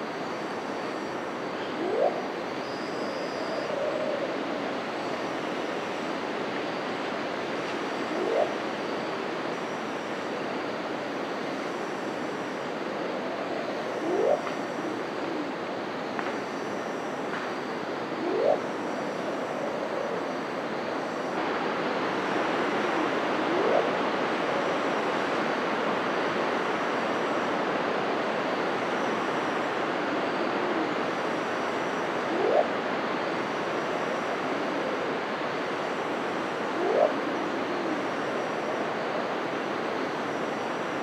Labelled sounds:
Green Imperial Pigeon (Ducula aenea)
- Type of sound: song